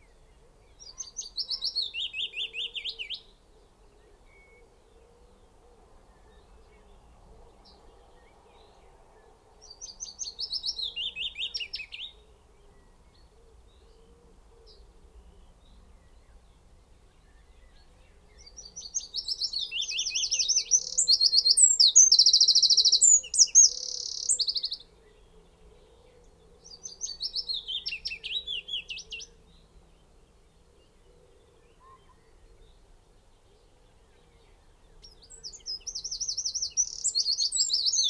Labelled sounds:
Willow Warbler (Phylloscopus trochilus)
- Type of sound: song